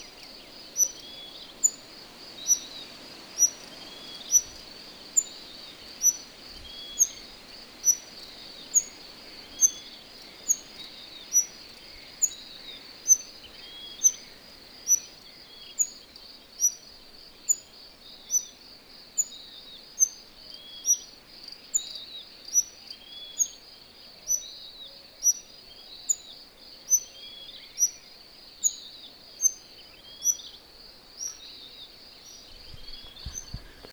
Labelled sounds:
Blue-throated Mountaingem (Lampornis clemenciae)
- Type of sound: song